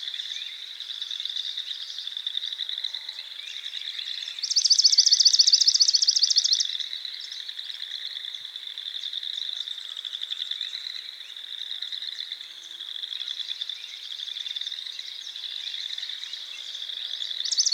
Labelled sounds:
Swamp Sparrow (Melospiza georgiana)
- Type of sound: song